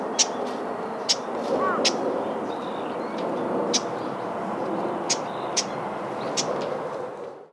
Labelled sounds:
Japanese Bush Warbler (Horornis diphone)
- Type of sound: call
- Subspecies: cantans
- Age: adult
- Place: Kasai Rinkai Park, Japan
- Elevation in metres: 10
- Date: 2023-12-27 07:00